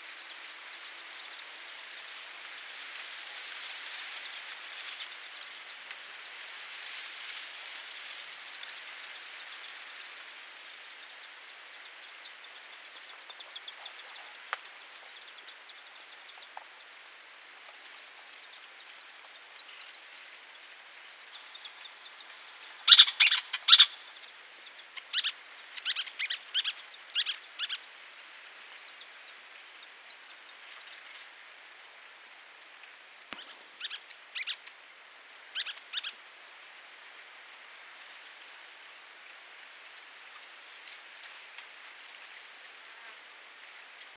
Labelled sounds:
White-browed Chat-Tyrant (Ochthoeca leucophrys)
- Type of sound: call